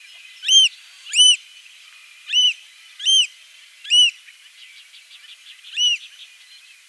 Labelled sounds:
American Oystercatcher (Haematopus palliatus)
- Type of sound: call
- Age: adult
- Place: Paredones, Ahome, Sinaloa, Mexico
- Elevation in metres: 0
- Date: 2020-07-06 07:00